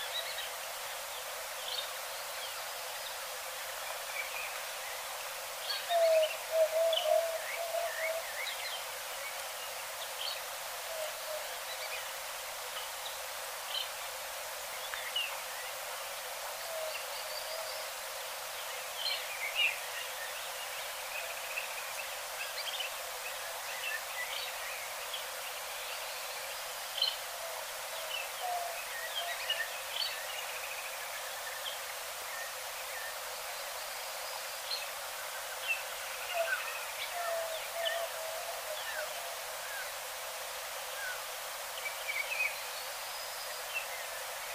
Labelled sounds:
Yellow-legged Tinamou (Crypturellus noctivagus)
- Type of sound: song